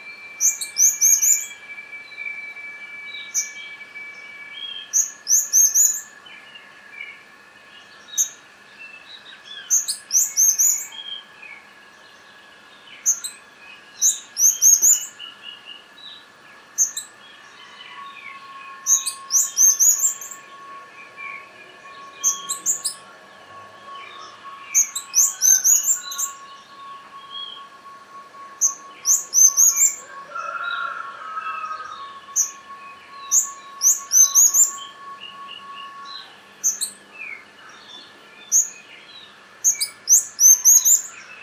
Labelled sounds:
Crowned Slaty Flycatcher (Griseotyrannus aurantioatrocristatus)
- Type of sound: song